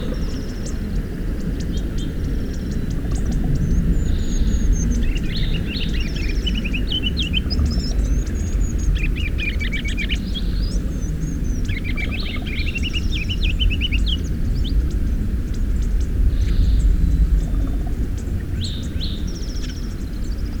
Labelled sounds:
Ruby-crowned Kinglet (Corthylio calendula)
- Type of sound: call, song
- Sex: male
- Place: Kinney Creek drainage, Pocatello, Bannock County, Idaho, United States
- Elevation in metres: 1528
- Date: 2018-04-29 07:30
- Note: A single male Ruby-crowned Kinglet singing in junipers about 25 meters from the creek. Bushtits are actively calling behind the bird along with other species. The kinglet was foraging in the midsection of the junipers